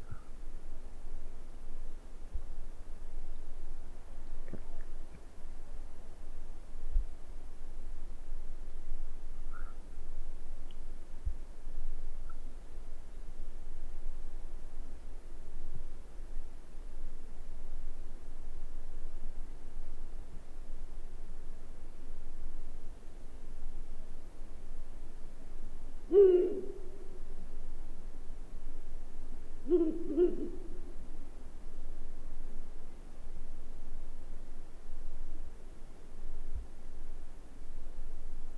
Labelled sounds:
Ural Owl (Strix uralensis)
- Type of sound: song